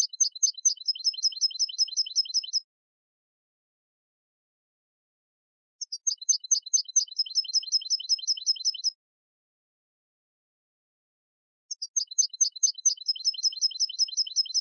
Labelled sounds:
European Goldfinch (Carduelis carduelis)
- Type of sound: song